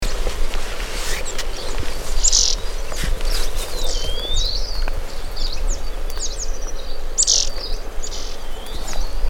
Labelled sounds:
Przevalski's Parrotbill (Sinosuthora przewalskii)
- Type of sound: call
- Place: Tang Jia He Nature Reserve, Sichuan c3200m, China
- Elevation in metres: 3250
- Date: 2012-06-17 16:30
- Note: 3-4 bird in dense but not particularly high bamboo